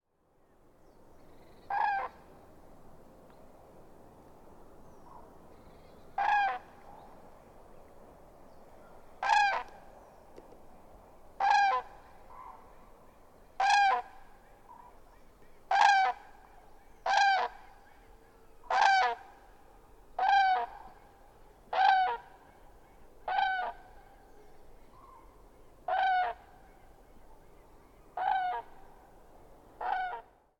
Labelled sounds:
Common Crane (Grus grus)
- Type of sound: call, flight call
- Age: adult
- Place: Vega de Toledo (near Polán), Toledo, Castilla-La Mancha, Spain
- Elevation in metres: 420
- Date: 2021-02-02 11:30
- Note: Crane flying above a lake. Habitat: lake and Tajo river, roosting and feeding area